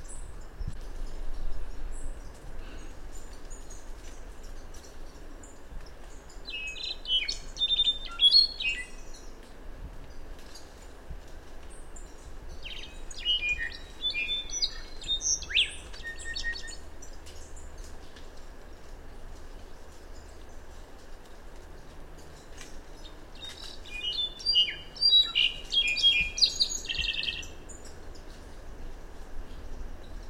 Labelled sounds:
Slate-colored Solitaire (Myadestes unicolor)
- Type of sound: call